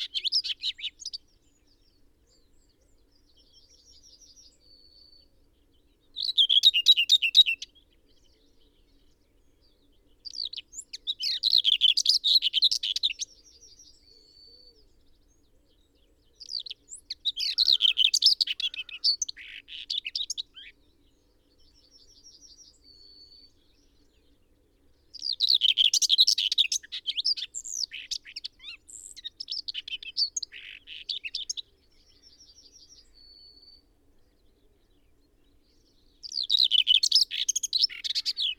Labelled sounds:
Common Whitethroat (Curruca communis)